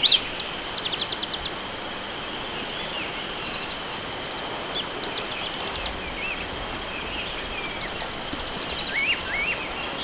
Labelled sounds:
Cape Robin-Chat (Cossypha caffra)